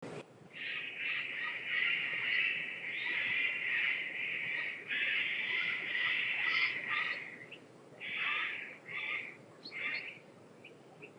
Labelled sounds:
Eurasian Jay (Garrulus glandarius)
- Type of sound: alarm call
- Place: Augsburg, Siebenbrunn-Süd north, Germany
- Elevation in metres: 500
- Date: 2017-10-01 18:00